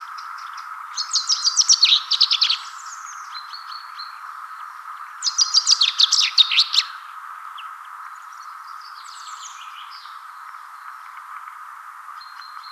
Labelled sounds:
Common Chaffinch (Fringilla coelebs)
- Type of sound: song
- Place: Siebentischwald, Augsburg, Bavarian Swabia, Bavaria, Germany
- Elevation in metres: 500
- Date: 2014-02-17 09:00
- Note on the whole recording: in mixed forest -- it was probably first try of "song" for this Fringilla coelebs, in this comming spring-time